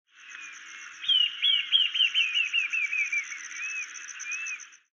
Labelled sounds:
Narrow-billed Woodcreeper (Lepidocolaptes angustirostris)
- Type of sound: call
- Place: 20 km west of Taco Pozo, Salta, Argentina
- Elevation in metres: 20
- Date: 2013-10-23 18:00